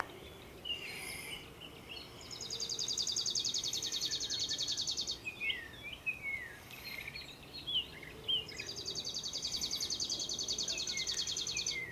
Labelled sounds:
Chipping Sparrow (Spizella passerina)
- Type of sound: song
- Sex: male
- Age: adult
- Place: Miami Township (near Cleves), Hamilton County, Ohio, United States
- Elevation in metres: 240
- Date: 2021-04-26 09:18
- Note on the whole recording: Bird singing from pines